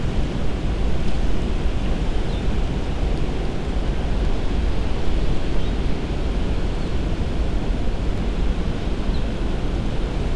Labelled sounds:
Ortolan Bunting (Emberiza hortulana)
- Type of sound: nocturnal flight call
- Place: Cimetière du Père Lachaise, France
- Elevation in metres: 90
- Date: 2023-05-09 23:48